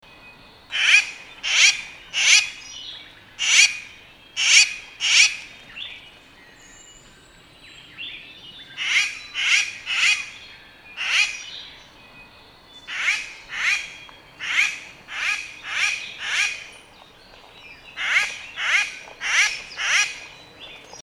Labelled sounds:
Azure-hooded Jay (Cyanolyca cucullata)
- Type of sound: call
- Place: Oaxaca-Tuxtepec Highway, above Valle Nacional, Oaxaca, Mexico
- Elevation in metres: 1600
- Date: 2015-03-24 09:50